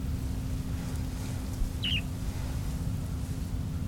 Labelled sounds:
Dunlin (Calidris alpina)
- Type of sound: flight call
- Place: Brigantine National Wildlife Refuge, NJ, United States
- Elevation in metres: 0
- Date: 2009-11-08 08:30